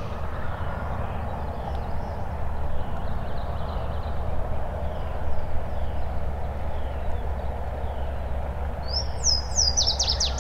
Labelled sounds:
Louisiana Waterthrush (Parkesia motacilla)
- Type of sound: song